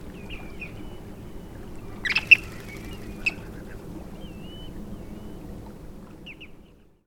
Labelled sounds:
Ruddy Turnstone (Arenaria interpres)
- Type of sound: call
- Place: Port du Pavé (near Charron), Charente-Maritime, Nouvelle-Aquitaine, France
- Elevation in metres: 0
- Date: 2021-10-27 18:00